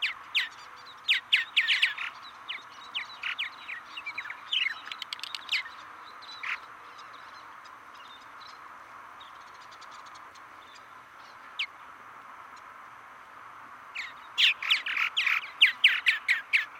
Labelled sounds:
Purple Martin (Progne subis)